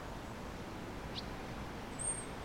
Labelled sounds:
Barn Swallow (Hirundo rustica)
- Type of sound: flight call
- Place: Great Britain (near Wallington), Greater London, England, United Kingdom
- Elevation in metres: 80
- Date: 2020-09-15 07:45